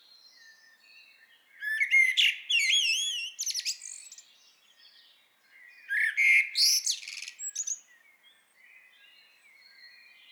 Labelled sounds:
Common Blackbird (Turdus merula)
- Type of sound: song